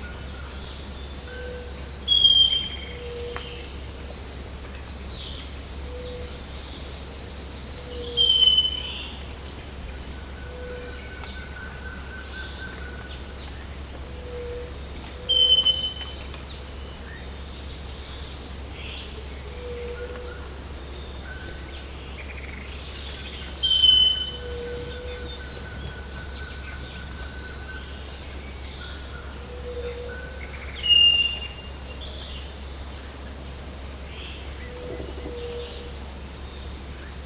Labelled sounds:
Southern Nightingale-Wren (Microcerculus marginatus)
- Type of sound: song